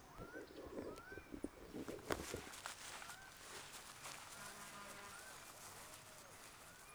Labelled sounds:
Laughing Falcon (Herpetotheres cachinnans)
- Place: Dagua, Valle del Cauca, Colombia
- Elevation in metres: 1600
- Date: 2022-12-28 04:00